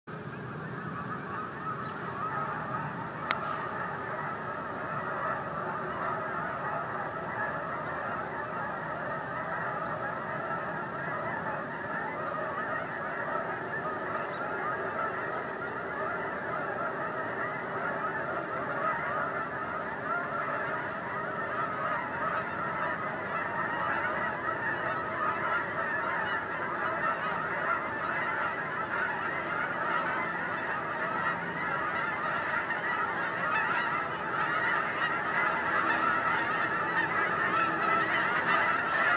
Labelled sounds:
Canada Goose (Branta canadensis)
- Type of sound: flight call
- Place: Glen Cove, Nassau, New York, United States
- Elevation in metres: 0
- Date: 2014-11-25 17:00